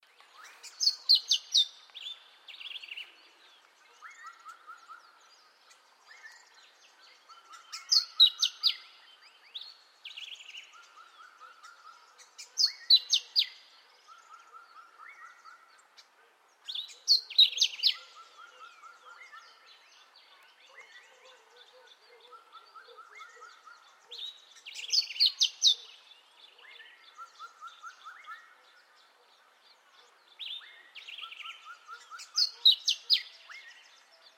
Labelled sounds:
Grey Sunbird (Cyanomitra veroxii)
- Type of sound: song
- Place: Port Alfred, Western District, Eastern Cape, South Africa
- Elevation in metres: 10
- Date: 2018-09-27 09:30
- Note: Bird heard calling from trees near a stream in springtime